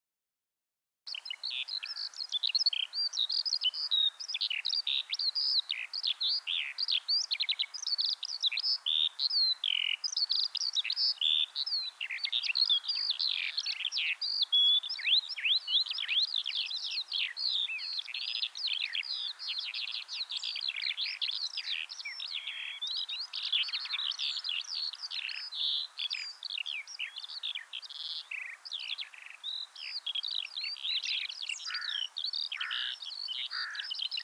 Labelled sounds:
Eurasian Skylark (Alauda arvensis)
- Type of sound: call, song
- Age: adult
- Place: Feldmark Hagenheim N, Landsberg am Lech (near Hofstetten), Oberbayern, Bayern, Germany
- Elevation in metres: 700
- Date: 2021-02-07 09:33
- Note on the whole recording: 3 Skylarks, very lively, singing, calling, chasing each other. Cut (mainly song) from XC627310